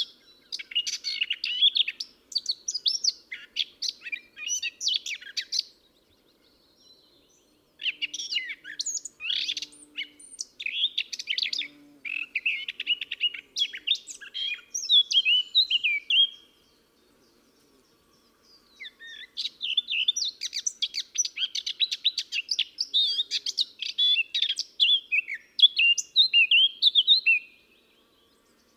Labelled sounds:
Eurasian Blackcap (Sylvia atricapilla)
- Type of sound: song